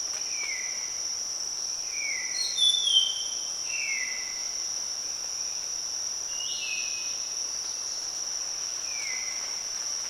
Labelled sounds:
Malayan Black-capped Babbler (Pellorneum nigrocapitatum)
- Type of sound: song